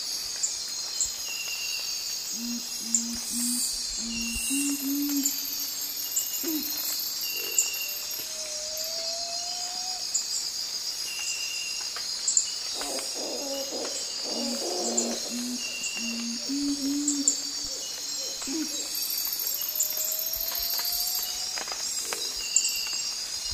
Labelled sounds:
Nocturnal Curassow (Nothocrax urumutum)